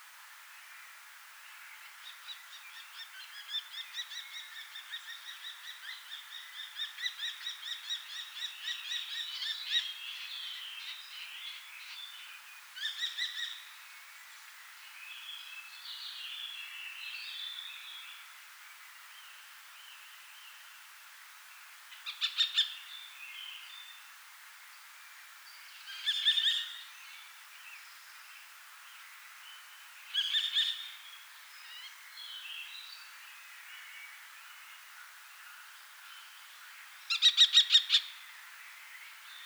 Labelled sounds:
Common Kestrel (Falco tinnunculus)
- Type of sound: flight call